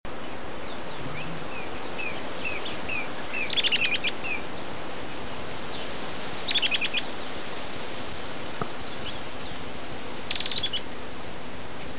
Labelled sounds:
Narrow-billed Antwren (Formicivora iheringi)
- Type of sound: call
- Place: Boa Nova, BA - dry forest, Brazil
- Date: 2008-02-11